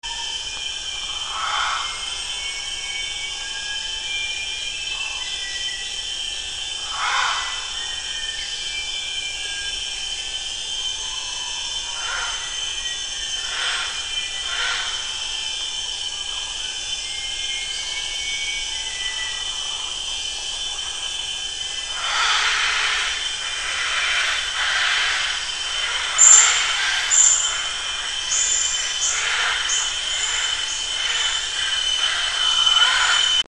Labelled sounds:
Black Hornbill (Anthracoceros malayanus)
- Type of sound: call
- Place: Sungai Wain Protection Forest, East Kalimantan, Borneo, Indonesia
- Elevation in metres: 50
- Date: 2005-04-22